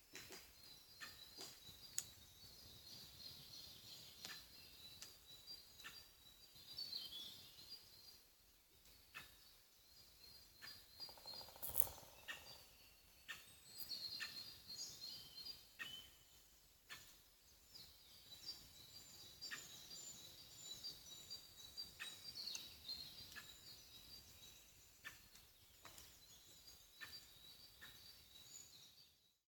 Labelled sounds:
White-backed Woodpecker (Dendrocopos leucotos)
- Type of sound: call